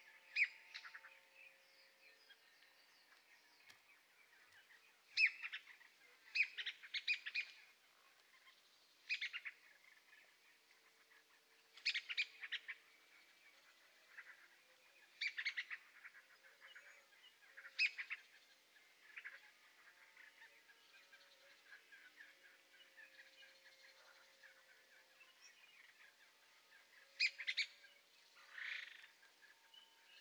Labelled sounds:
Masked Laughingthrush (Pterorhinus perspicillatus)
- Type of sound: call